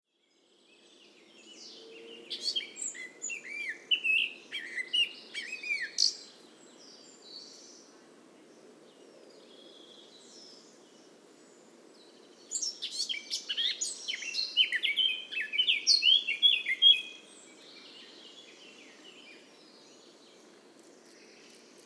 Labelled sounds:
Eurasian Blackcap (Sylvia atricapilla)
- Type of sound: song
- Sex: male
- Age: adult
- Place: Punta dos Espiños, Carreirón, Arousa, Galicia, Spain
- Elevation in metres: 0
- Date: 2023-05-02 13:30